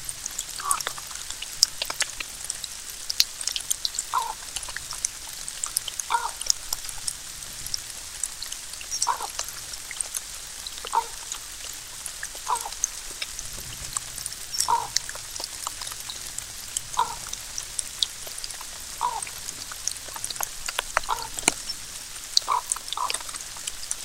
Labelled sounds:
Northern Raven (Corvus corax)
- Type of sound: call